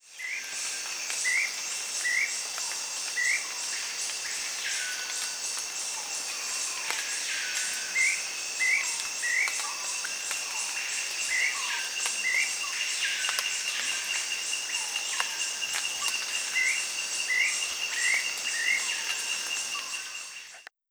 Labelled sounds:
White-fronted Manakin (Lepidothrix serena)
- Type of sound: call
- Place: Brownsberg, Suriname
- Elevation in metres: 480
- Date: 2023-03-02 15:00